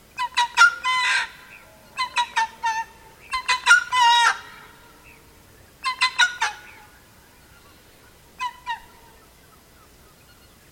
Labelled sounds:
Red-throated Caracara (Ibycter americanus)
- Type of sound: call